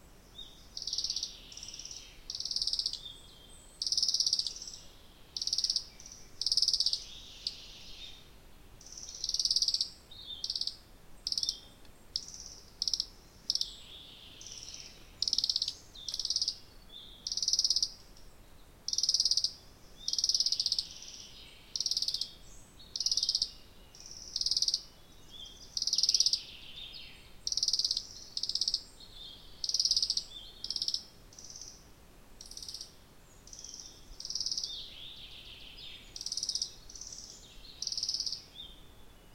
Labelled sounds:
Red-breasted Flycatcher (Ficedula parva)
- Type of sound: alarm call